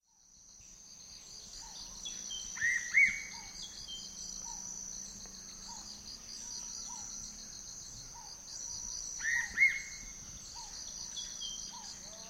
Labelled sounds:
Ornate Pitta (Pitta concinna)
- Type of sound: call
- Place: south of Kisol seminary, Indonesia
- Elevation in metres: 220
- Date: 2017-07-17 08:30
- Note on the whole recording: Not seen. Calling from rank, degraded secondary forest near small gardens